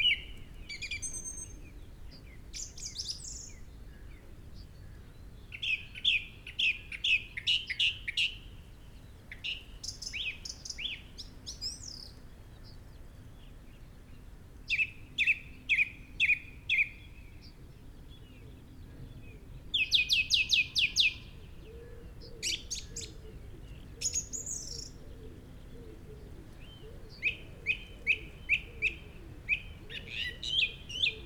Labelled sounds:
Song Thrush (Turdus philomelos)
- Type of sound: song